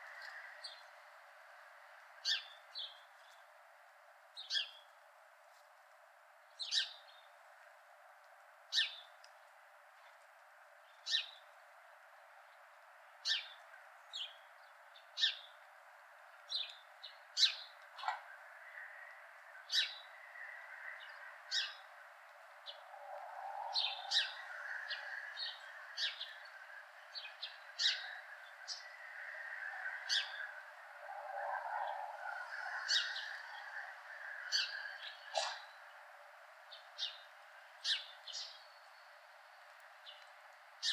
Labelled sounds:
Eurasian Tree Sparrow (Passer montanus)